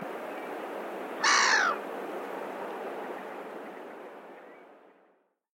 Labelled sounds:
Black-headed Gull (Chroicocephalus ridibundus)
- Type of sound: flight call
- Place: Cudrefin, Broye-Vully, Vaud, Switzerland
- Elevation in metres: 420
- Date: 2016-01-03 10:00